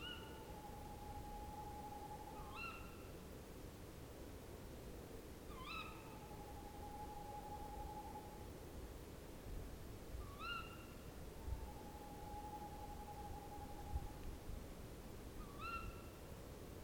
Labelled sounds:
Tawny Owl (Strix aluco)